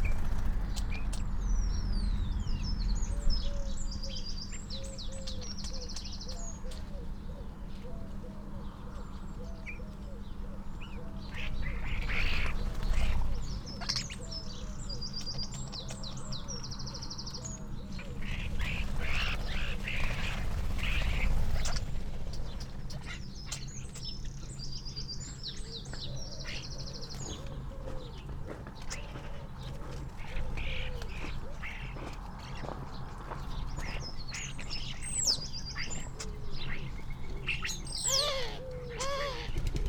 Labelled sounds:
Common Starling (Sturnus vulgaris)